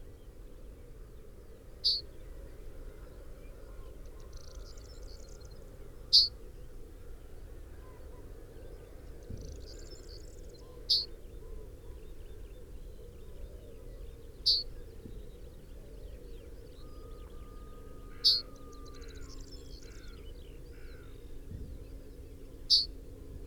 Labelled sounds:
Yellowhammer (Emberiza citrinella)
- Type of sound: call
- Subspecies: citrinella
- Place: Ryedale District (near West Lutton), North Yorkshire, England, United Kingdom
- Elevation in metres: 100
- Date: 2018-04-21 04:30